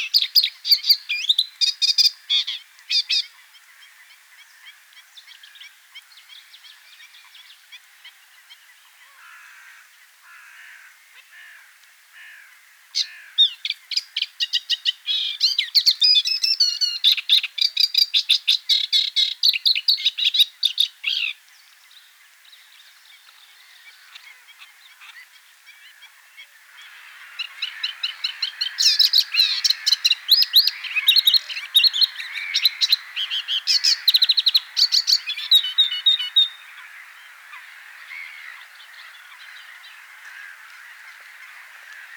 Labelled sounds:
Moustached Warbler (Acrocephalus melanopogon)
- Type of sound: song